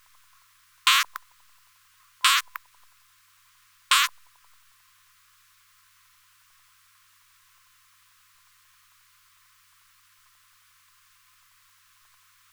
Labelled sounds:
More-modest Plump Bush-cricket (Isophya modestior)
- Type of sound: calling song